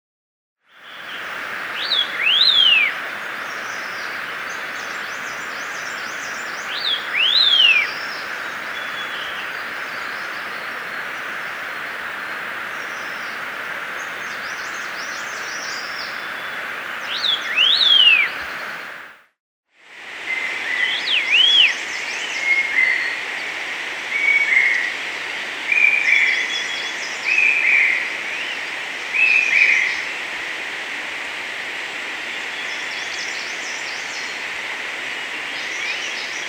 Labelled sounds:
Scaly Laughingthrush (Trochalopteron subunicolor)
- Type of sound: song
- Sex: male
- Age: adult
- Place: below Gasa, Bhutan
- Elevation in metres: 2400
- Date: 1994-05-23 16:00